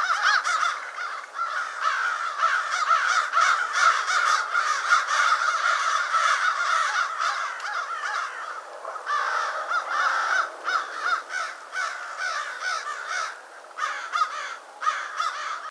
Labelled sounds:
American Crow (Corvus brachyrhynchos)
- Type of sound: call